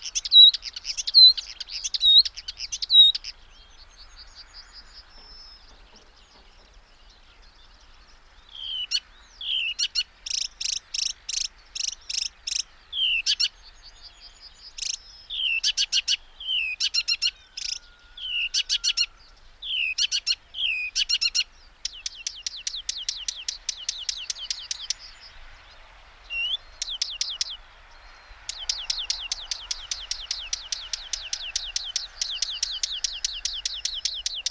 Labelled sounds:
Blyth's Reed Warbler (Acrocephalus dumetorum)
- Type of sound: song